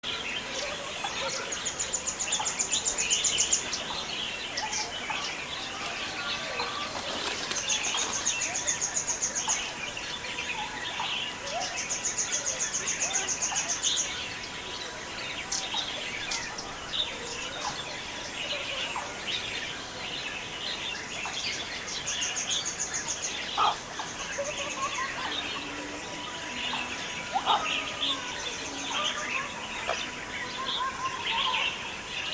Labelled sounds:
Velvet-fronted Nuthatch (Sitta frontalis)
- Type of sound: call
- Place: Tatkon, Yamethin, Naypyidaw Union Territory, Myanmar
- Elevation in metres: 700
- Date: 2015-10-20 08:00